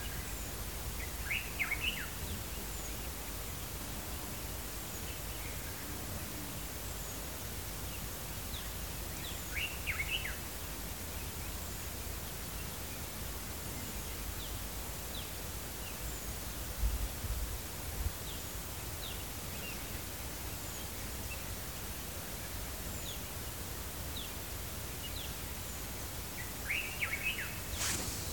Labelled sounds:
Dark-capped Bulbul (Pycnonotus tricolor)
- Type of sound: call
- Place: Lusaka, Lusaka Province, Zambia
- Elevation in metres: 1200
- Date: 2019-08-17 06:00
- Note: Heard calling in mixed miombo woodland and savannah grassland